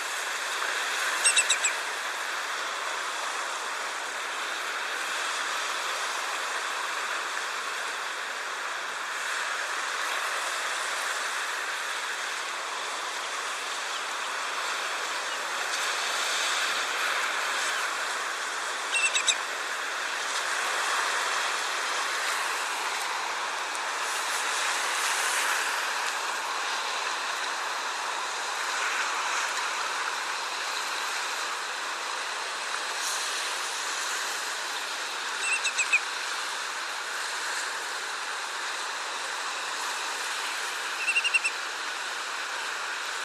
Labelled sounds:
Eurasian Whimbrel (Numenius phaeopus)
- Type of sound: call